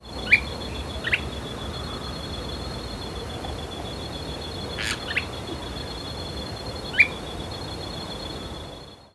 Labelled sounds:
Brown-crested Flycatcher (Myiarchus tyrannulus)
- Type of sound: call
- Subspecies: bahiae
- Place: Morro do Caxambu, Caxambu, State of Minas Gerais, Brazil
- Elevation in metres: 1000
- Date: 2022-07-27 09:00